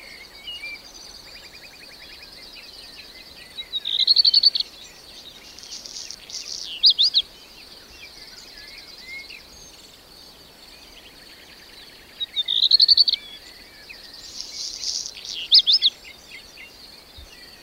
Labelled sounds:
Black Redstart (Phoenicurus ochruros)
- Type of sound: song